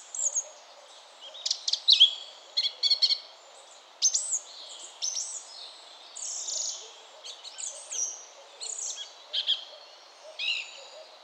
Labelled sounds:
Song Thrush (Turdus philomelos)
- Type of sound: song